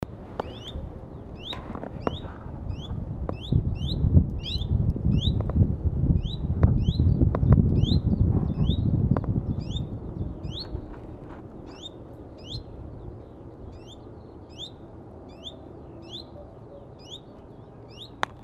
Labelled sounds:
Common Chiffchaff (Phylloscopus collybita)
- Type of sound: alarm call
- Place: Mykolaivs'kyi district, Lviv Oblast, Ukraine
- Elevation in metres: 240
- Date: 2019-04-14 18:30